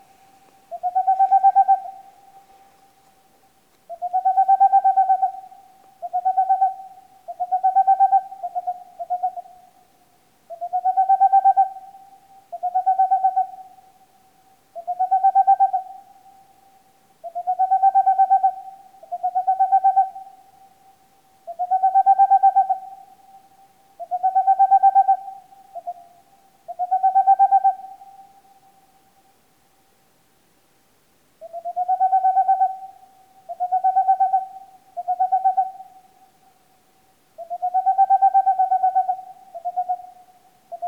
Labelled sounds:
Boreal Owl (Aegolius funereus)
- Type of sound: song
- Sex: male
- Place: Gmina Gródek, białostocki, Podlaskie Voivodeship, Poland
- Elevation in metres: 160
- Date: 2014-04-16 23:30